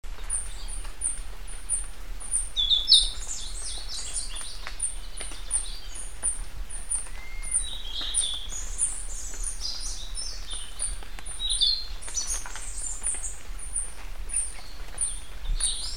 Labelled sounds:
Speckled Hummingbird (Adelomyia melanogenys)
- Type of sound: call
- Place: Corral Grande, Zona Reservada Laquipampa, Ferrenafe, Lambayeque, Peru
- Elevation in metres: 1850
- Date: 2006-02-21 9:12
- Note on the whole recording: bird on top of branch. forest in quebrada. Blue Seedeater in background ID thanks to Dan Lane